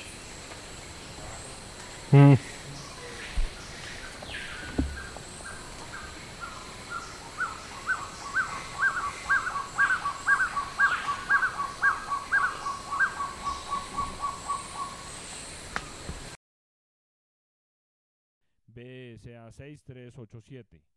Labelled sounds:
Guianan Trogon (Trogon violaceus)